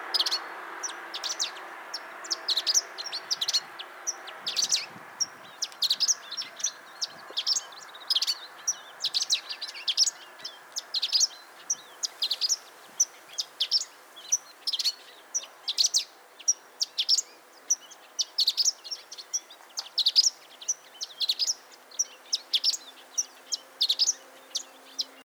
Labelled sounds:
Giant Conebill (Conirostrum binghami)
- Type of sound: song